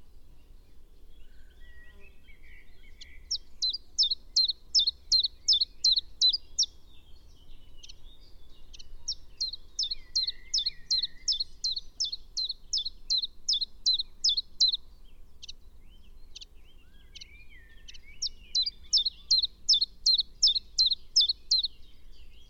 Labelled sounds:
Common Chiffchaff (Phylloscopus collybita)
- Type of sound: song